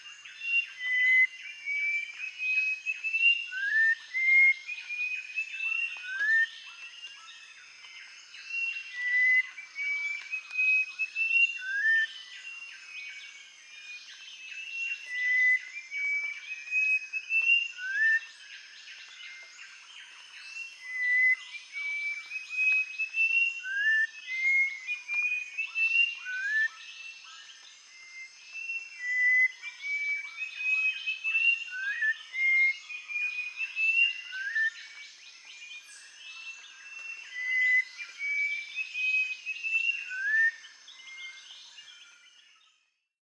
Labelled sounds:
Sooty-capped Babbler (Malacopteron affine)
- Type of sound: song